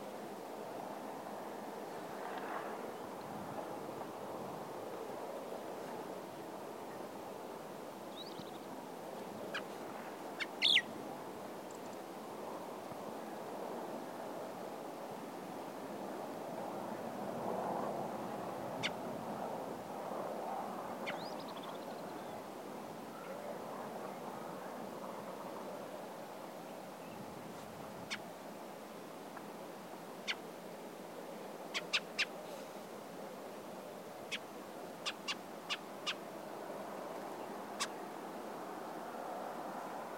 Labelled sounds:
White-browed Sparrow-Weaver (Plocepasser mahali)
- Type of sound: call